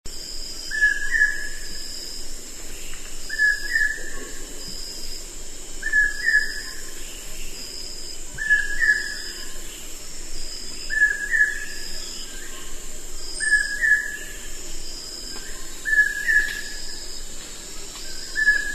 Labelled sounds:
Moustached Hawk-Cuckoo (Hierococcyx vagans)
- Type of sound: song
- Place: Batudaya, West Kalimantan, Borneo, Indonesia
- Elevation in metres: 60
- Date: 2000-04-10